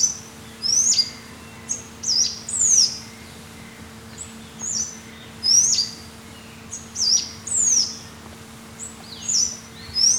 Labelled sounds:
White-naped Brushfinch (Atlapetes albinucha)
- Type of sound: song